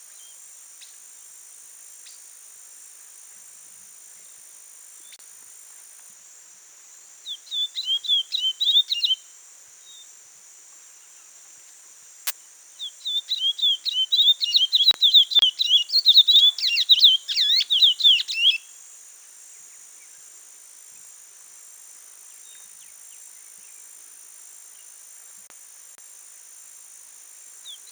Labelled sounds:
Chestnut-bellied Seed Finch (Sporophila angolensis)